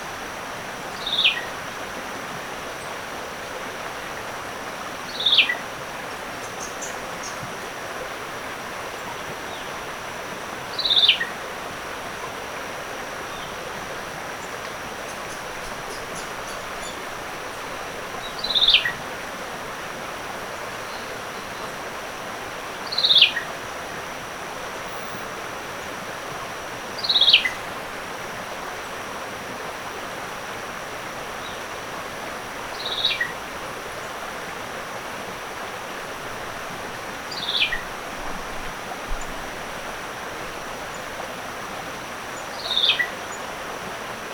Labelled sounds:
Bay Wren (Cantorchilus nigricapillus)
- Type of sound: song
- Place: El Valle de Antón, Coclé Province, Panama
- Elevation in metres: 600
- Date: 2017-09-24 08:35
- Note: Bay Wren was foraging along a stream and singing (see XC393640). About 5 minutes after making that recording, I played one song and he changed his song to the one presented here. Recording was noise-reduced to lessen sounds from the stream and normalized to -3 dB